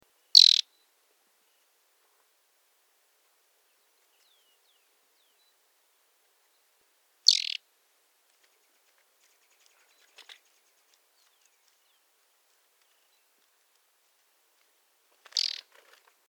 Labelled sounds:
Cactus Canastero (Pseudasthenes cactorum)
- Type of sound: call?
- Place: Lomas de Lachay, Lima, Peru
- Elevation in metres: 100
- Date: 2010-01-27 12:00
- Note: calls from a bird bird building a nest; it would give these calls (or song?) every time it landed on the nest